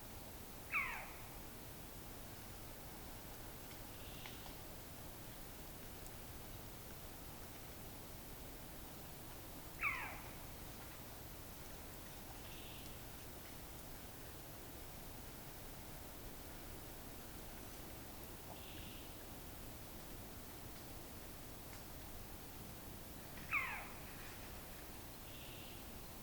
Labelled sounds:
Australian Owlet-nightjar (Aegotheles cristatus)
- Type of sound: call